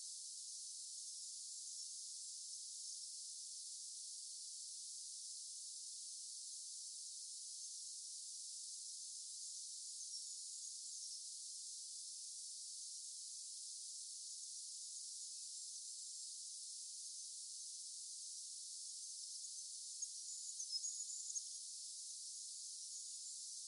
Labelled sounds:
Goldcrest (Regulus regulus)
- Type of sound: song